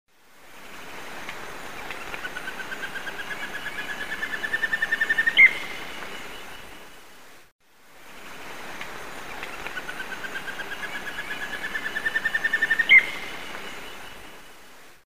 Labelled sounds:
Greyish Mourner (Rhytipterna simplex)
- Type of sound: song
- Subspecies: frederici
- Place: Sucumbíos: 'Sacha Lodge', n bank Río Napo, Ecuador
- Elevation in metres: 220